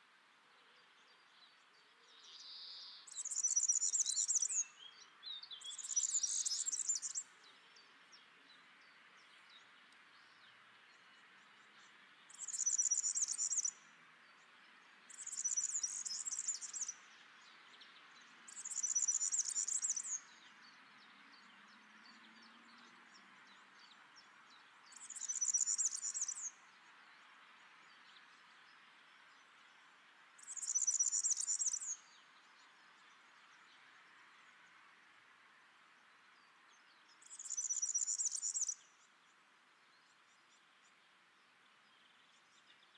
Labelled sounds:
European Serin (Serinus serinus)
- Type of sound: song